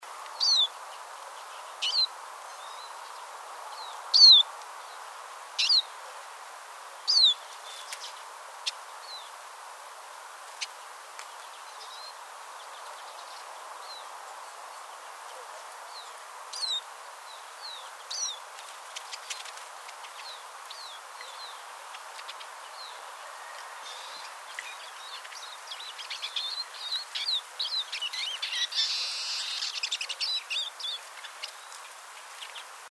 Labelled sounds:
Eurasian Siskin (Spinus spinus)
- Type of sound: call and subsong
- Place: Vistula River, Warsaw, Poland
- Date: 2009-11-29 10:00
- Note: male, call and subsong at the end